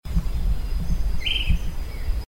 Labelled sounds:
Short-crested Flycatcher (Myiarchus ferox)
- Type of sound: call
- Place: Garça, São Paulo, Brazil
- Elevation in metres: 650
- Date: 2010-10-30 10:00